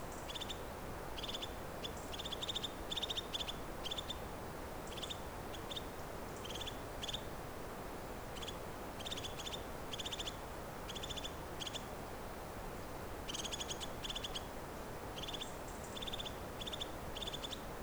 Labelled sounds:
European Crested Tit (Lophophanes cristatus)
- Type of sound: alarm call